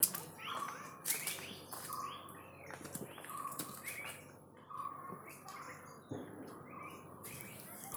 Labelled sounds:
White-cheeked Barbet (Psilopogon viridis)
- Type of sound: call
- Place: Lingamala Falls, Mahabaleshwar, Satara, Maharashtra, India
- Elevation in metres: 1200
- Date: 2018-03-03 12:45